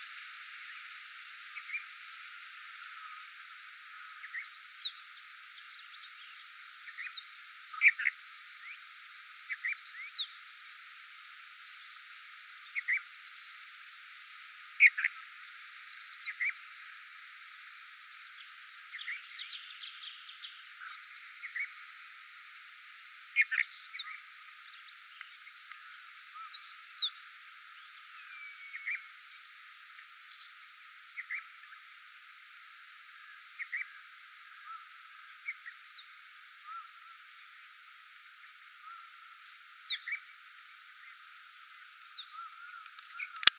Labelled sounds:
Indian Robin (Copsychus fulicatus)
- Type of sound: call